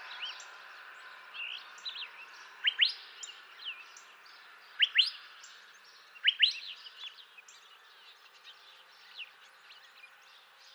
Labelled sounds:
Curve-billed Thrasher (Toxostoma curvirostre)
- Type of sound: call